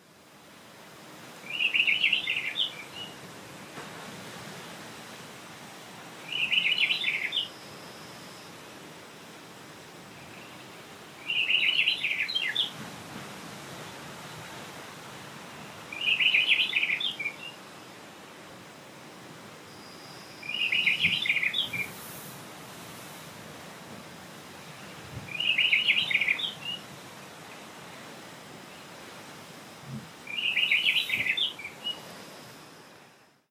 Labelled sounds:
Sombre Greenbul (Andropadus importunus)
- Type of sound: song
- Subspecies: insularis
- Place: Chale Island, Kwale, Kenya
- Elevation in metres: 0
- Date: 2017-07-29 07:05
- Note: Recorder: iPhone 5s; amplified, background noise reduced using Audacity